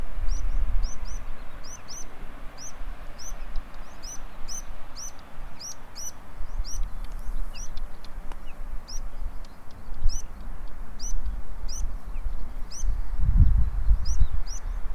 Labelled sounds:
Water Pipit (Anthus spinoletta)
- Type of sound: call
- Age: adult
- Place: Ceillac, Hautes-Alpes, Provence-Alpes-Côte d'Azur, France
- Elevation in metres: 2100
- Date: 2019-07-10 15:40